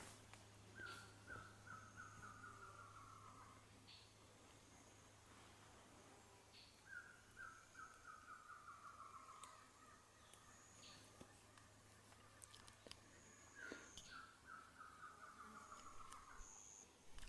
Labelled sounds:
Blackish-grey Antshrike (Thamnophilus nigrocinereus)
- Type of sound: song
- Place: Anavilhanas Archipelago, Amazonas, Brazil
- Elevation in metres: 10
- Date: 2020-12-26 10:30